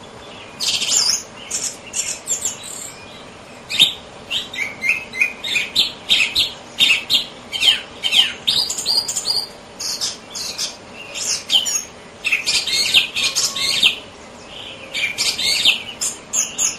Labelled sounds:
Song Thrush (Turdus philomelos)
- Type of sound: song